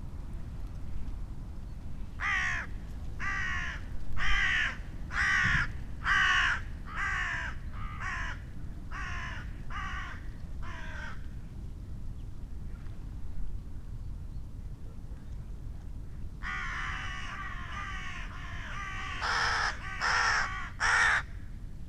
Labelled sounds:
Carrion Crow (Corvus corone)